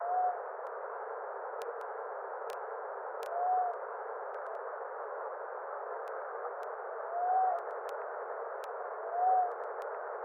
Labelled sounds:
Namaqua Dove (Oena capensis)
- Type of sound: song
- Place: Morondava, Toliara, Madagascar
- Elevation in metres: 0
- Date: 2015-11-21 07:30